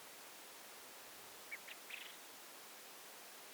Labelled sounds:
Japanese Quail (Coturnix japonica)
- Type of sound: nocturnal flight call
- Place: Togoot Nuur, Dornod, Mongolia
- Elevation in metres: 850
- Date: 2019-07-14 03:00